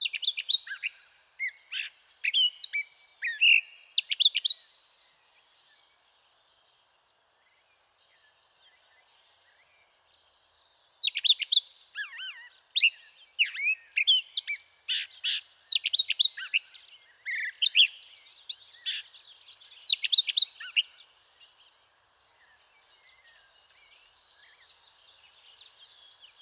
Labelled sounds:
Curve-billed Thrasher (Toxostoma curvirostre)
- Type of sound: song
- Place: MEX, Oax, oaxaca Jardin Botanico, Mexico
- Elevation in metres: 1600
- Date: 2023-05-28 06:05